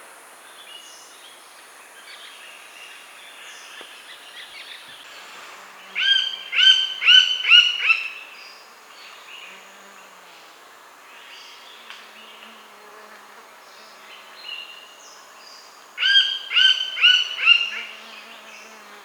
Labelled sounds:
Bay Woodpecker (Blythipicus pyrrhotis)